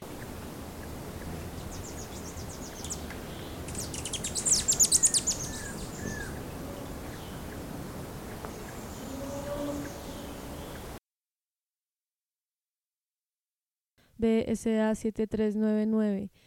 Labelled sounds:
Tyrian Metaltail (Metallura tyrianthina)
- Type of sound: song
- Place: La Cristalina, Aranzazu, Caldas, Colombia
- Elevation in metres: 3300
- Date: 2002-02-20